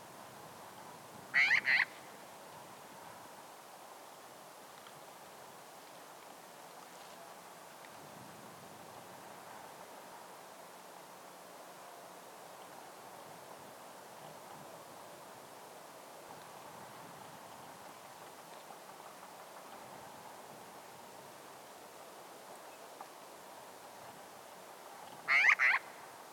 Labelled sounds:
Asir Magpie (Pica asirensis)
- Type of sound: call